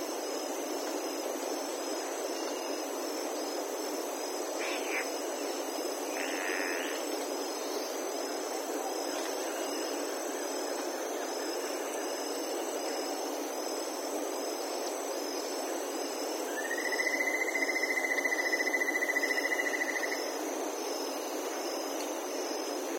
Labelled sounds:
White-necked Puffbird (Notharchus hyperrhynchus)
- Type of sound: song